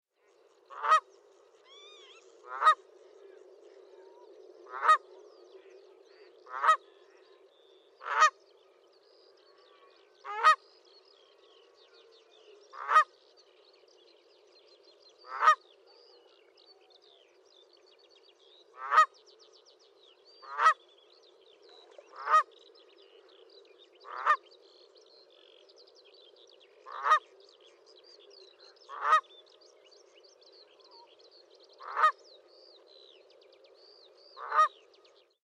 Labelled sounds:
Canada Goose (Branta canadensis)
- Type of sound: call
- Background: Veldleeuwerik)
- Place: Uitkerkse polders, West-Vlaanderen, Belgium
- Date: 2007-05-20 06:35
- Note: Single bird on field